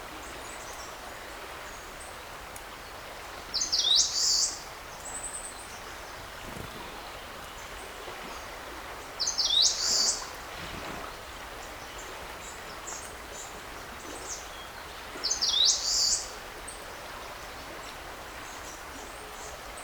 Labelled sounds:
Eastern Crowned Warbler (Phylloscopus coronatus)
- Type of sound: call